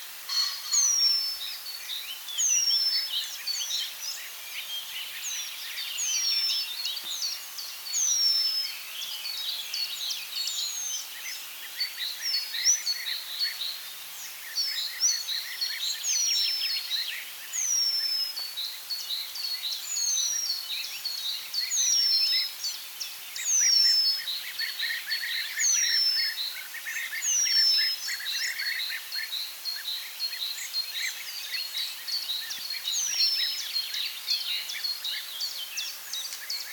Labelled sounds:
Eurasian Penduline Tit (Remiz pendulinus)
- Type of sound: song
- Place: Mursko Središće, Općina Mursko Središće, Međimurje County, Croatia
- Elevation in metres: 150
- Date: 2022-04-30 12:40